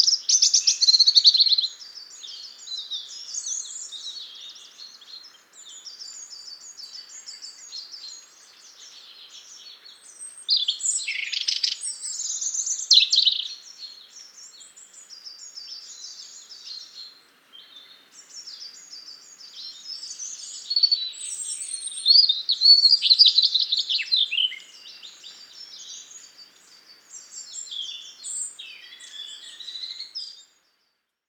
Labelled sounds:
European Robin (Erithacus rubecula)
- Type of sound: song